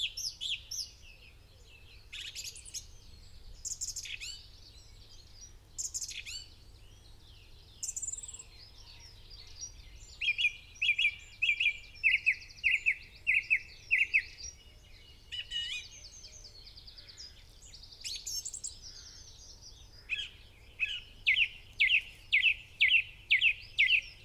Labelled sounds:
Song Thrush (Turdus philomelos)
- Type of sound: song